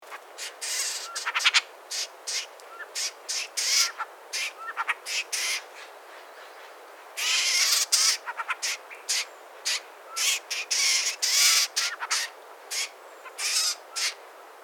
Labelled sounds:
Canada Jay (Perisoreus canadensis)
- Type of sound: begging call
- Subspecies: canadensis
- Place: Jefferson Notch, Coos Co., New Hampshire, United States
- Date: 2008-06-24 17:30
- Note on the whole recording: begging calls from three juveniles and calls from the adult they were following around